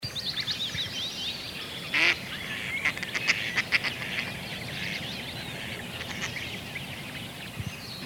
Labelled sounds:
Mallard (Anas platyrhynchos)
- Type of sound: call
- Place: Porsemosen, Denmark
- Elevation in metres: 10
- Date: 1982-05-14